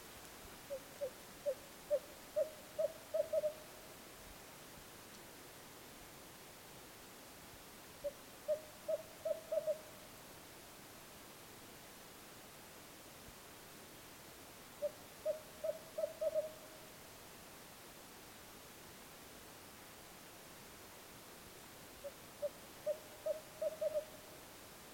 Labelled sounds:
Western Screech Owl (Megascops kennicottii)
- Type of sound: song
- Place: Mosca, Alamosa County, Colorado, United States
- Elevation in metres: 2400
- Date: 2018-03-17 06:14
- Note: Despite the faintness of the recording, the bird was close. I couldn't see it; perhaps the bird was partially within a knothole or nestled within a crotch in the tree. When I was farther away, it sounded more "normally" loud. This is a fairly typical song ("primary song") of the species. Compare with XC406574